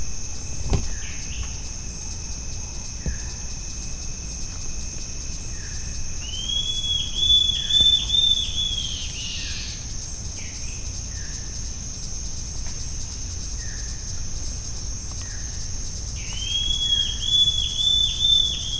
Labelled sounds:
Hairy-crested Antbird (Rhegmatorhina melanosticta)
- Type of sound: song
- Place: Peru
- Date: 2008-11-18
- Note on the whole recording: track T1865